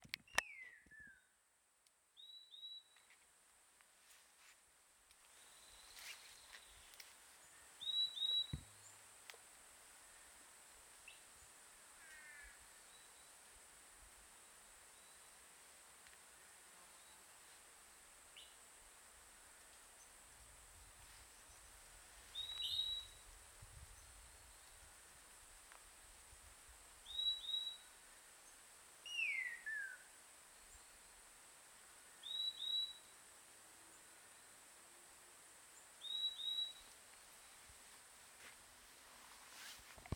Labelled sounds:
Long-tailed Manakin (Chiroxiphia linearis)
- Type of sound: song
- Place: Children's Eternal Rain Forest Bajo del Tigre, Costa Rica
- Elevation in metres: 1400
- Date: 2019-02-16 14:30